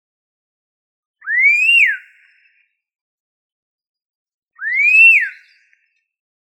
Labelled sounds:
Red-winged Laughingthrush (Trochalopteron formosum)
- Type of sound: song
- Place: Wawushan, Meishan, Sichuan, China
- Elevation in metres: 1200
- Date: 2019-06-08 16:00